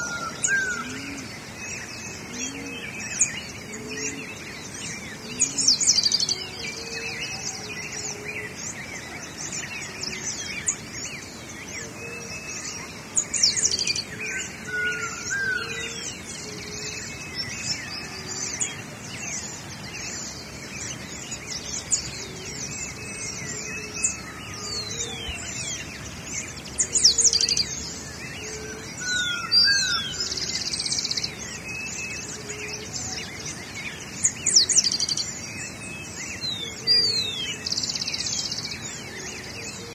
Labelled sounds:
Pale-headed Brushfinch (Atlapetes pallidiceps)
- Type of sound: song